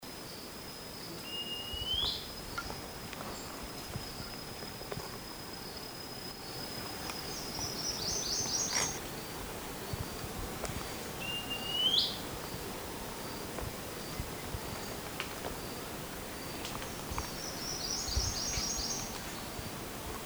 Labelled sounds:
Loja Tyrannulet (Zimmerius flavidifrons)
- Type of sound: call
- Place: Campo Verde, Tumbes, Peru
- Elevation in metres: 750
- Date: 2009-06-15 11:00
- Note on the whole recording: Daytime calls in response to playback from an unseen bird (same as in XC399583) in canopy of semi-humid tropical forest